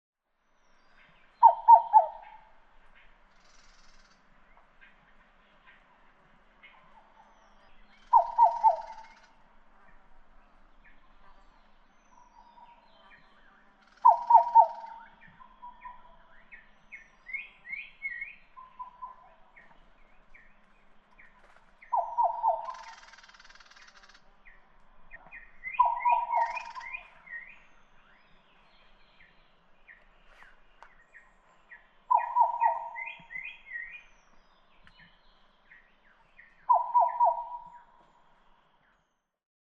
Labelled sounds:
Madagascar Cuckoo (Cuculus rochii)
- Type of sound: song
- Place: Ranomafana National Park, Fianarantsoa, Madagascar
- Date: 2012-10-20 10:00